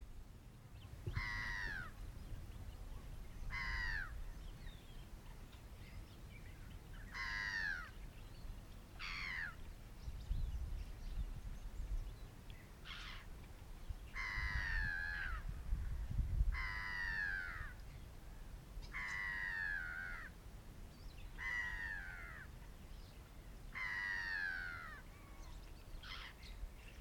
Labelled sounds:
Black-headed Gull (Chroicocephalus ridibundus)
- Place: Eğirdir, Eğirdir, Isparta, Turkey
- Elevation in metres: 900
- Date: 2022-09-20 16:30